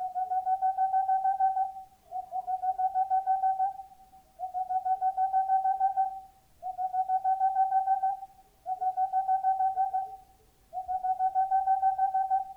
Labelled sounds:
Boreal Owl (Aegolius funereus)
- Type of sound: song